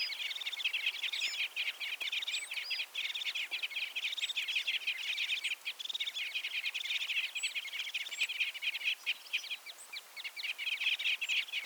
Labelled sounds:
Red Crossbill (Loxia curvirostra)